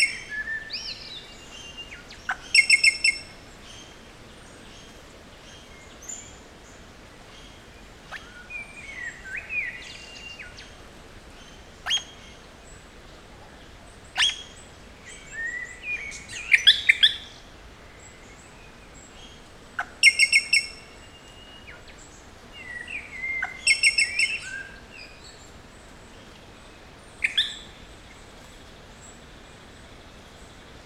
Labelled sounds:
Crimson Rosella (Platycercus elegans)
- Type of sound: call